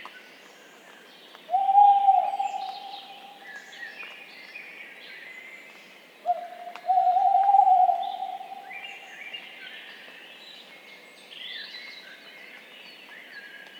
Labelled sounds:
Tawny Owl (Strix aluco)
- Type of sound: song